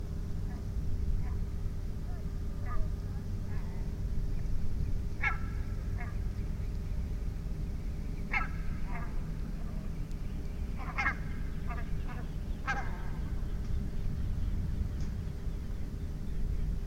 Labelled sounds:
Barnacle Goose (Branta leucopsis)
- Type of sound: nocturnal flight call
- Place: Nationalparkzentrum Wattenmeer (near Cuxhaven), Niedersachsen, Germany
- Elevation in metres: 10
- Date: 2023-10-27 00:00